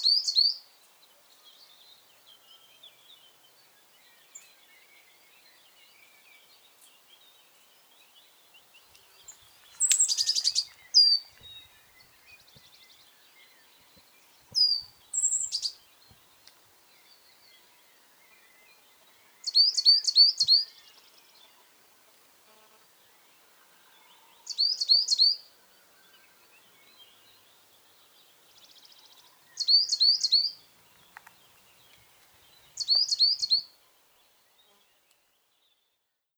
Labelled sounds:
Coal Tit (Periparus ater)
- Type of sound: song